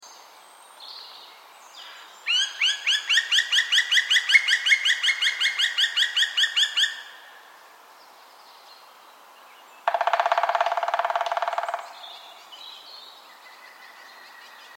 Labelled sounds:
Black Woodpecker (Dryocopus martius)
- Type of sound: drumming, song
- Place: Lonnekerberg-West, Enschede, Overijssel, Netherlands
- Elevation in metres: 50
- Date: 2019-04-14 09:30